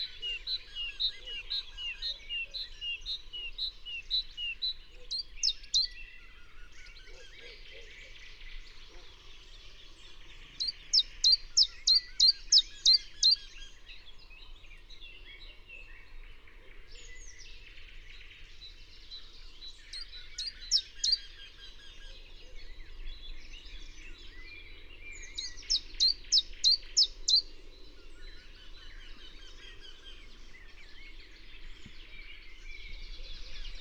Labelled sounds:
Common Chiffchaff (Phylloscopus collybita)
- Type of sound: song